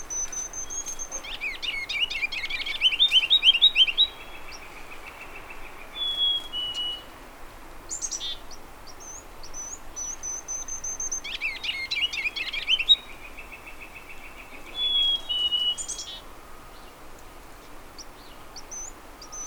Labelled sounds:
Ruby-crowned Kinglet (Corthylio calendula)
- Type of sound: song